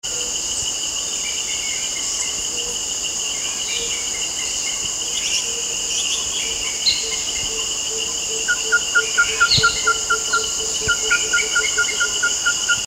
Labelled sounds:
Blue-headed Wood Dove (Turtur brehmeri)
- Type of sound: song
- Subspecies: infelix
- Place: Kakum National Park, Ghana
- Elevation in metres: 300
- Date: 2010-03-02
- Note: Not a great recording as it's masked by insects and was captured while recording a Tinkerbird, there is also a cuckoo in the background. Recorded from the canopy walkway in thick primary forest, notice the rapid decending notes at the end as opposed to a steady beat of Tambourine Dove